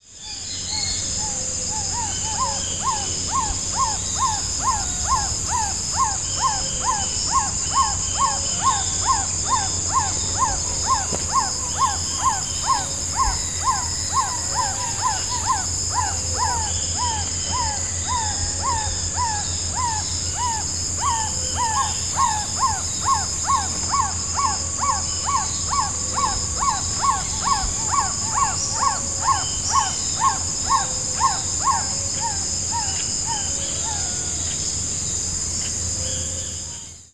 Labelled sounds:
Black-tailed Trogon (Trogon melanurus)
- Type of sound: call, song
- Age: adult
- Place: Iranduba, Amazonas, Brazil
- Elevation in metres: 20
- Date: 2020-03-14 07:00